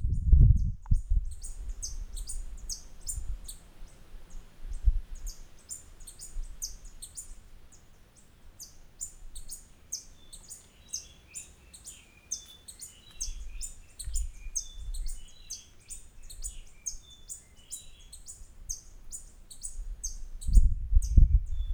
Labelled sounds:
Lesser Violetear (Colibri cyanotus)
- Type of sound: song